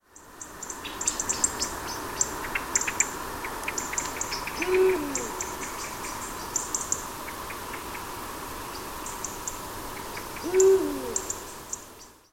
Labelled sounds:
Eurasian Eagle-Owl (Bubo bubo)
- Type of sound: song
- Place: Le Fontanil (Is re), France
- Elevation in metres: 250
- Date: 2003-02-14 18:00